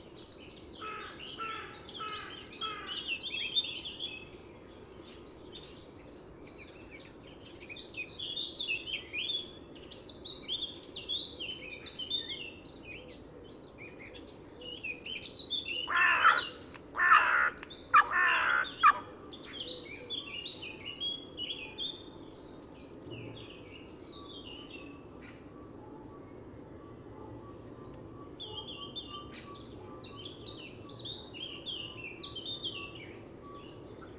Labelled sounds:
Carrion Crow (Corvus corone)
- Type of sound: call